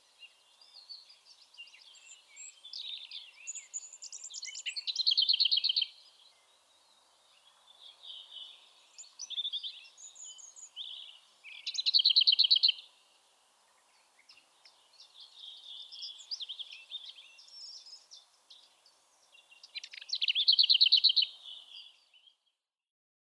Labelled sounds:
Lesser Whitethroat (Curruca curruca)
- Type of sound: song